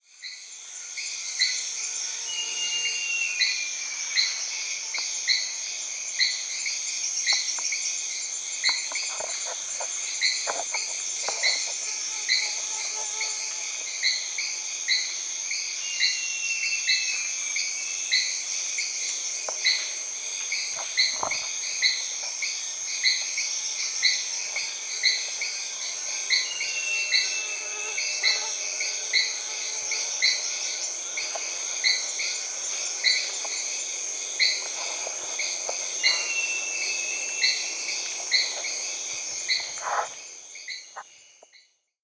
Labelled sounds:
Great Jacamar (Jacamerops aureus)
- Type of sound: song
- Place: AM-354, Km 18, Careiro, Amazonas, Brazil
- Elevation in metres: 40
- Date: 2019-03-25 17:00
- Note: Interior of primary forest